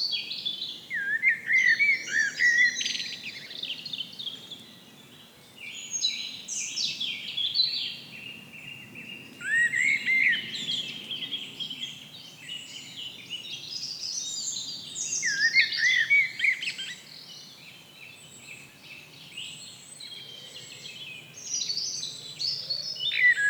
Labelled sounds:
Common Blackbird (Turdus merula)
- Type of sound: song